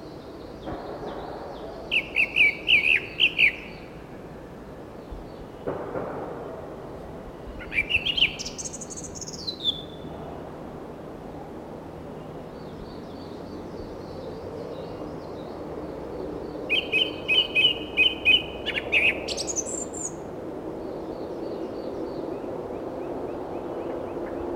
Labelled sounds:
Song Thrush (Turdus philomelos)
- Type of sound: song